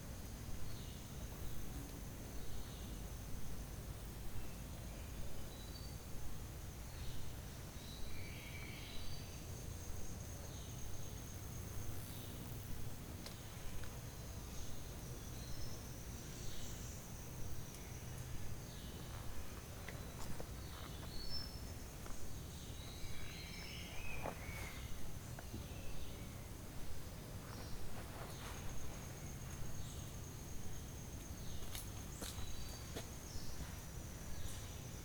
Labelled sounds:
Yellow-bellied Warbler (Abroscopus superciliaris)
- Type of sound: song